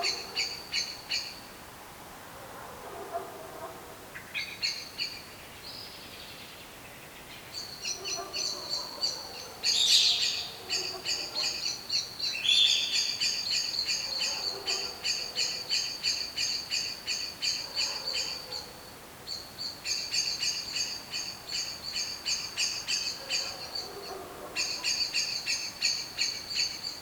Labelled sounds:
Common Blackbird (Turdus merula)
- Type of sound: alarm call